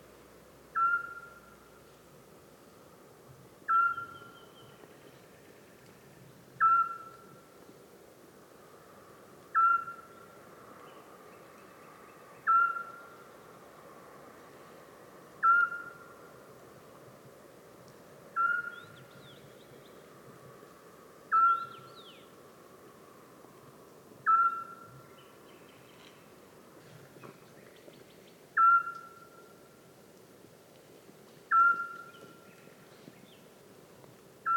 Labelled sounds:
Eurasian Scops Owl (Otus scops)